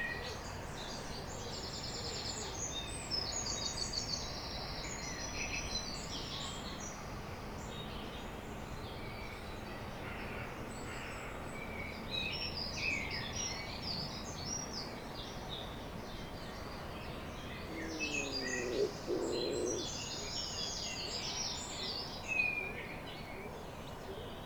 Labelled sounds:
Common Wood Pigeon (Columba palumbus)
- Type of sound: call